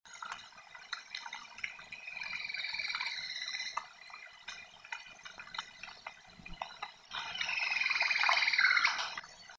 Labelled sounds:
White-throated Spadebill (Platyrinchus mystaceus)
- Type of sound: song
- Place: Mata da Ozara, São Sebastião do Tocantins, Tocantins, Brazil
- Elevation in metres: 110
- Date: 2014-06-26 09:00